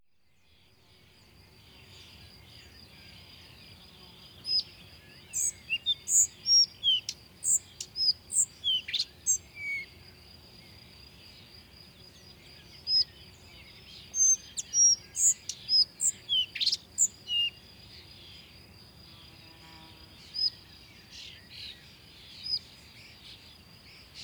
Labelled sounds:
Collared Flycatcher (Ficedula albicollis)
- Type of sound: call, song
- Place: Naturpark Stromberg-Heuchelberg, Baden-Württemberg, Germany
- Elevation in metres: 280
- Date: 2017-05-22 13:25
- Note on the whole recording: Fruit orchard